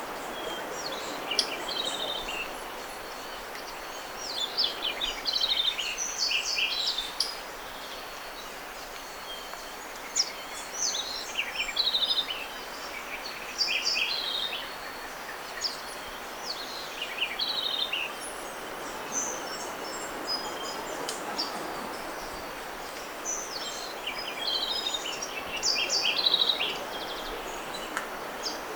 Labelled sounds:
House Wren (Troglodytes aedon)
- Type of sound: song
- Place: Finca La Garantía, Vereda Brisas del Tonce, Chameza, Casanare, Colombia
- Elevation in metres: 1500
- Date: 2015-04-10 07:20